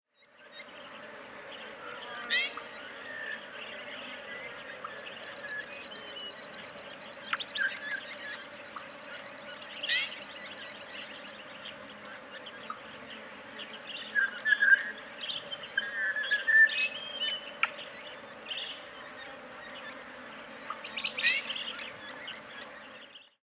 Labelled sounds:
White-fronted Honeyeater (Purnella albifrons)
- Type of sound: call
- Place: White Cliffs, Central Darling Shire Council, New South Wales, Australia
- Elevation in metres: 160
- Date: 2020-08-25 16:00